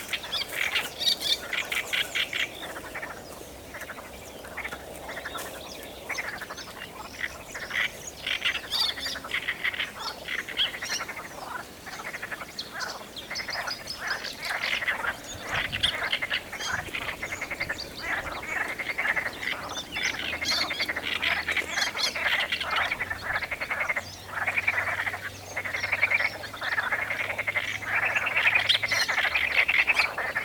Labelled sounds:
Great Reed Warbler (Acrocephalus arundinaceus)
- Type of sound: song